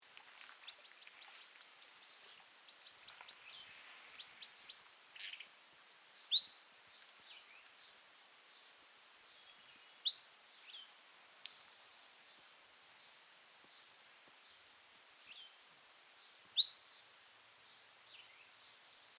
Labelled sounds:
Cordilleran Flycatcher (Empidonax occidentalis)
- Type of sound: call
- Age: adult
- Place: Hualapai Mountains, Mohave County, Arizona, United States
- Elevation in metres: 2200
- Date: 2020-05-15 08:00
- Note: About 10m away in ponderosa pine forest. Chattering at the beginning of the recording and also the 'burrt' call at about 0:05 are also the COFL